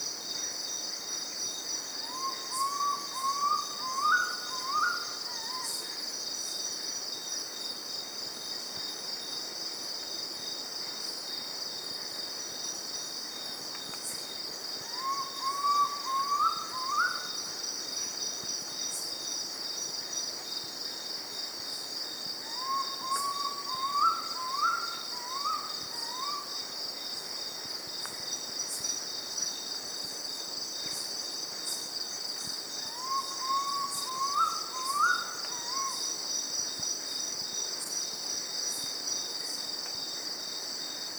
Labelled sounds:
Oriental Bay Owl (Phodilus badius)
- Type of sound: song